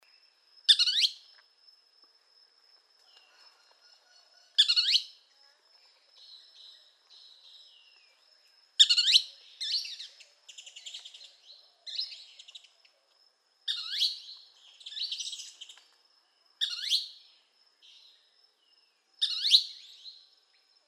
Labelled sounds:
Thick-billed Kingbird (Tyrannus crassirostris)
- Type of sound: call
- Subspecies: pompalis
- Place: Minas Nuevas, Álamos, Sonora, Mexico
- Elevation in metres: 400
- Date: 2018-07-26 07:11
- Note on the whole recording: different pair from any recorded before; calls with twitters, a nest about 15 m up in a fig, but not clear that it was in active use (already fledged?); prior pair audible off to the side; primarily only one bird calling, although the mate was involved in a chase off to the side; Arroyo Aguamarina